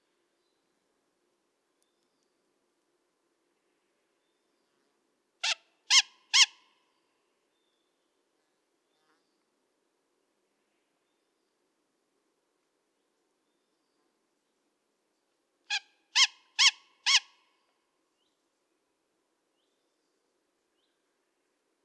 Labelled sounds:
Great Grey Owl (Strix nebulosa)
- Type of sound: begging call